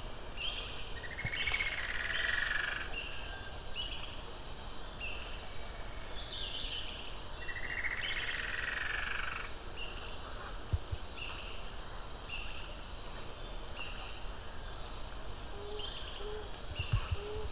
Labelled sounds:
Spot-backed Antwren (Herpsilochmus dorsimaculatus)
- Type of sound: song